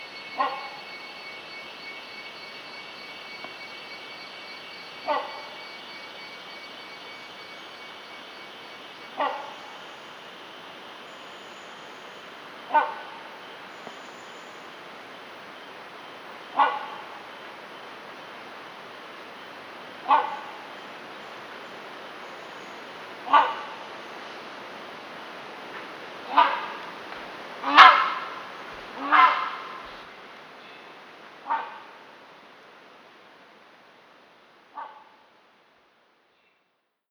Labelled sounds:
Rhinoceros Hornbill (Buceros rhinoceros)
- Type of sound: song